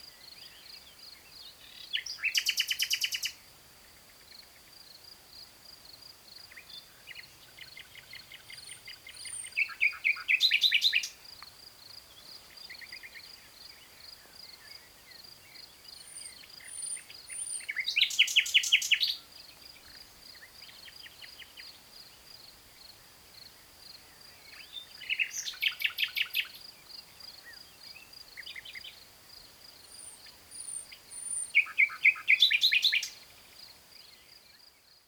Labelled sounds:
Common Nightingale (Luscinia megarhynchos)
- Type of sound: song